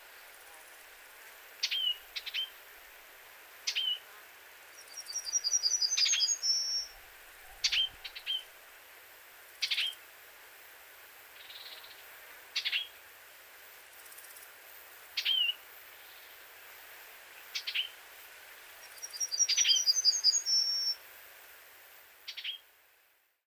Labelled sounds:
Yellowhammer (Emberiza citrinella)
- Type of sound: song